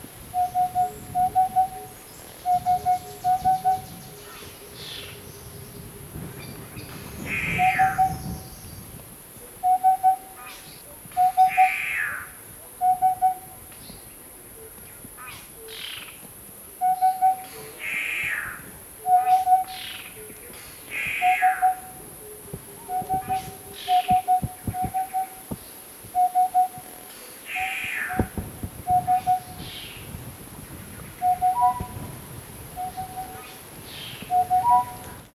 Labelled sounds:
Tropical Boubou (Laniarius major)
- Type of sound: song